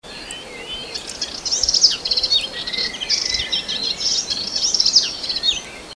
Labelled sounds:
Melodious Warbler (Hippolais polyglotta)
- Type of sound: song
- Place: Domaine du Rey, Lignairolles, France
- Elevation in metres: 300
- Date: 2011-05-09
- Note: different bird from XC78211, one of three birds on the porperty all singing from lone trees or single bush rows around open fields